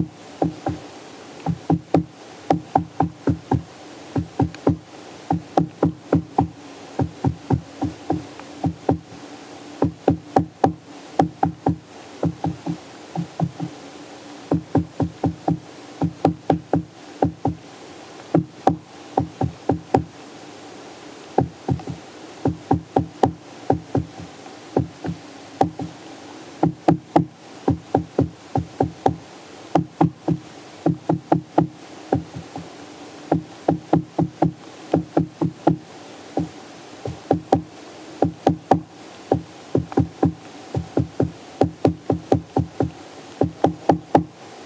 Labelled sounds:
Black Woodpecker (Dryocopus martius)
- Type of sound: drumming